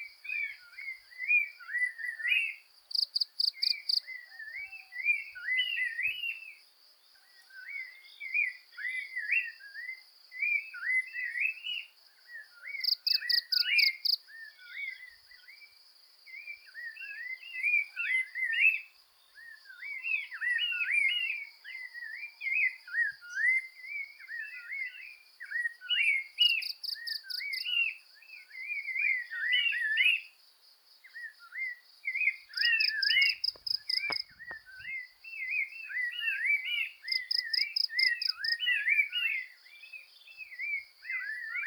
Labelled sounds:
Abbott's Babbler (Malacocincla abbotti)
- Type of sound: song